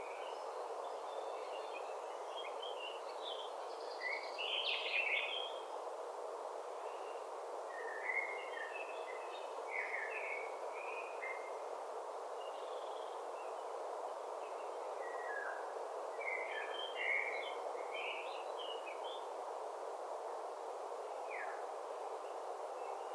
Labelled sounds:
Common Chaffinch (Fringilla coelebs)
- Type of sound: song